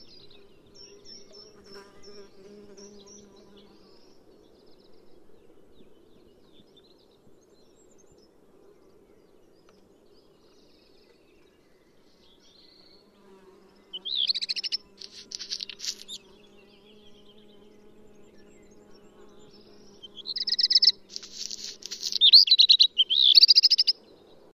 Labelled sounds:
Black Redstart (Phoenicurus ochruros)
- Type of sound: song